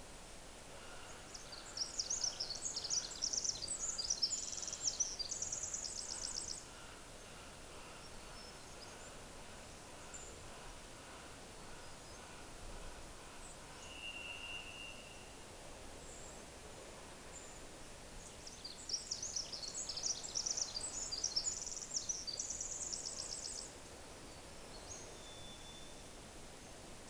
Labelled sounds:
Pacific Wren (Troglodytes pacificus)
- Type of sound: song